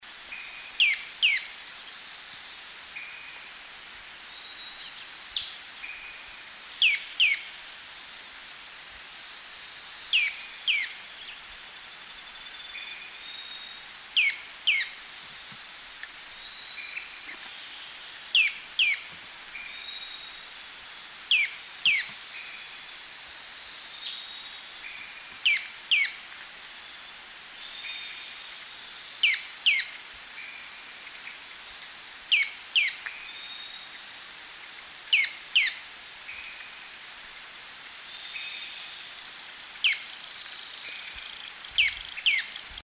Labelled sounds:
Pearly-vented Tody-Tyrant (Hemitriccus margaritaceiventer)
- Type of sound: chamado
- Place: Reservas legais/Brandão, Cuite-PB, Paraíba, Brazil
- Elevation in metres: 450
- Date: 2014-04-27 06:20